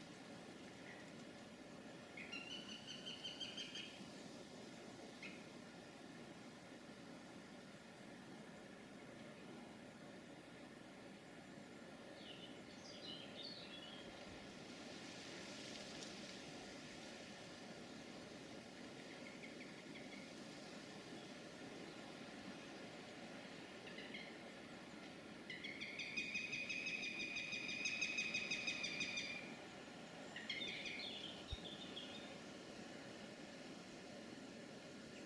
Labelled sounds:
Northern Goshawk (Accipiter gentilis)
- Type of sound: call